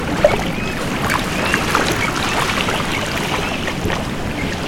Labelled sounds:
Eastern Osprey (Pandion cristatus)
- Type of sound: call
- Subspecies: cristatus
- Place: Puaskanai, Tsoilik, New Hanover, Papua New Guinea
- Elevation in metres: 0
- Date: 2014-02-18 13:00
- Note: A pair seen flying over the lagoon